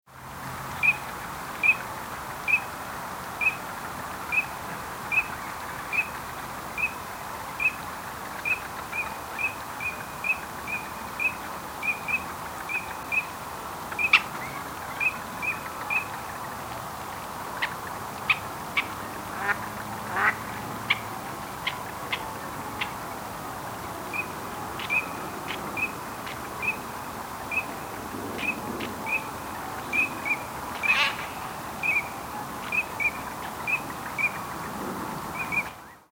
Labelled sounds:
Eurasian Teal (Anas crecca)
- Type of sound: call, calls of drakes and quaking of a duck
- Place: Send, Surrey, England, United Kingdom